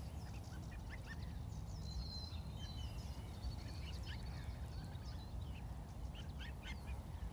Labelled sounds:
Common Pochard (Aythya ferina)
- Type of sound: call
- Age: adult
- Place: 1st screen at Otmoor RSPB, Oxfordshire, England, United Kingdom
- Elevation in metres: 60
- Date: 2023-04-08 09:00
- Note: Calls from small group of displaying birds